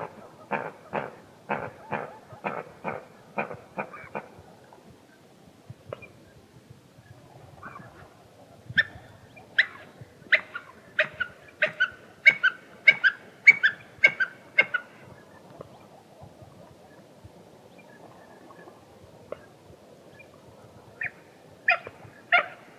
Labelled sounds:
Andean Coot (Fulica ardesiaca)
- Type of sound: call